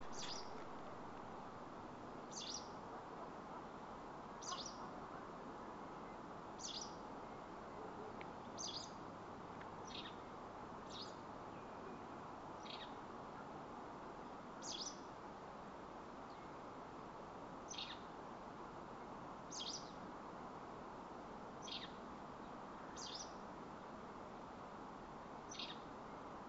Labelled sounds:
White Wagtail (Motacilla alba)
- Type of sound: call
- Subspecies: alba
- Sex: male
- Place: Cheboksary, gorod Cheboksary, Chuvashia, Russian Federation
- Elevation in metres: 130
- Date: 2013-04-06 10:00